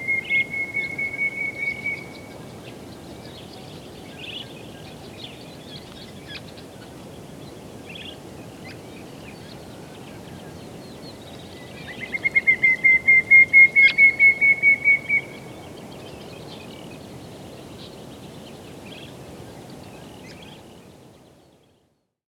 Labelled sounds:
Pallid Cuckoo (Cacomantis pallidus)
- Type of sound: song